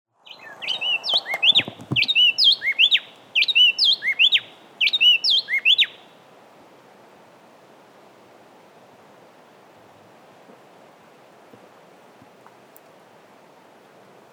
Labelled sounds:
Grey-breasted Wood Wren (Henicorhina leucophrys)
- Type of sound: call, song
- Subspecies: festiva
- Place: San Jose del Pacifico, Oaxaca, Mexico
- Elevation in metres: 2600
- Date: 2018-12-16 11:30
- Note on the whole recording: Response to playback from Teotitlan and from San Martin, Peru, a pair singing and calling from low in dense brush along arroyo amid pine-oak forest. Simultaneously recorded by Tom Johnson